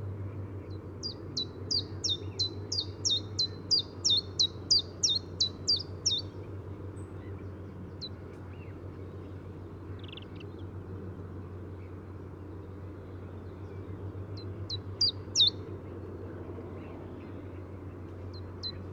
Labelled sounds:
Common Chiffchaff (Phylloscopus collybita)
- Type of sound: song